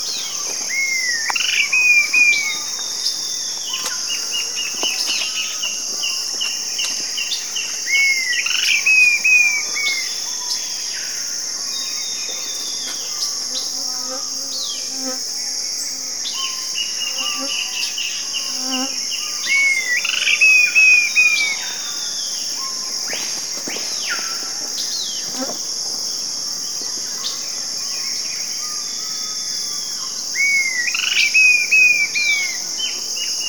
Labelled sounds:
Dusky-tailed Flatbill (Ramphotrigon fuscicauda)
- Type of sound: song
- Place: Ramal do Noca, Rio Branco, Acre, Brazil
- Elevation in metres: 200
- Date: 2018-07-31 08:30
- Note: Same individual as in XC435436